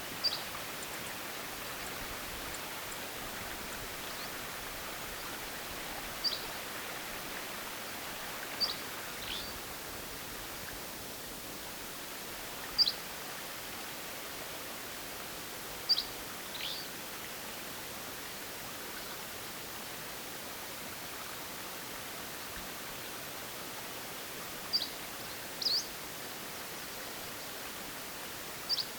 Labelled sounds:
American Dusky Flycatcher (Empidonax oberholseri)
- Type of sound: song